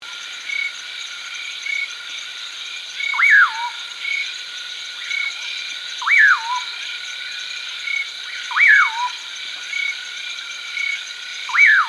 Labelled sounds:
Pauraque (Nyctidromus albicollis)
- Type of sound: song
- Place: Reserva Ecológica de Guapi Açu (REGUA), RJ, Brazil
- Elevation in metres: 30
- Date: 2017-09-01 21:00
- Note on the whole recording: Singing from edge of wetland, about 40ft away